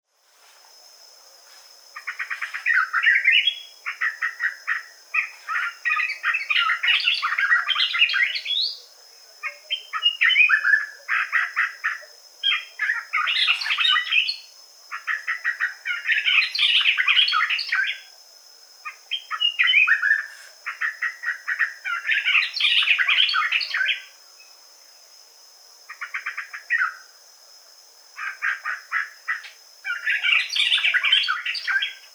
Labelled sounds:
Little Greenbul (Eurillas virens)
- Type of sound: song
- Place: Sempaya, Semuliki National Park, Bundibugyo, Western Region, Uganda
- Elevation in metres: 700
- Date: 2015-03-08 08:12
- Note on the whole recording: One individual singing from dense undergrowth. Habitat: secondary evergreen forest